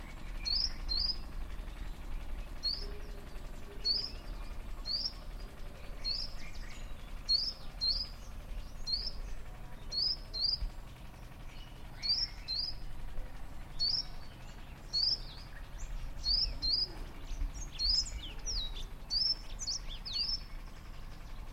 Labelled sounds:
Collared Sunbird (Hedydipna collaris)
- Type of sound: song
- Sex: male
- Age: adult
- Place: Wild Fig Farm, Wild Fig Country Estate, South Africa
- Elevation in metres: 900
- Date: 2018-12-30 10:30